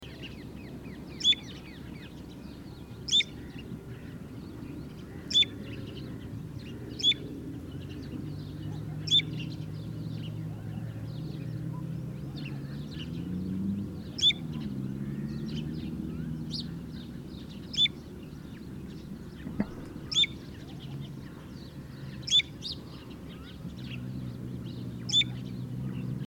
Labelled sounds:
Great Grey Shrike (Lanius excubitor)
- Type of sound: call
- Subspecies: aucheri
- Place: Khatmat Milalah, Oman
- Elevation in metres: 0
- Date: 2010-01-26 09:30
- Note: Meridionalis often split from excubitor: Southern Grey Shrike, with, in my case, ssp. aucheri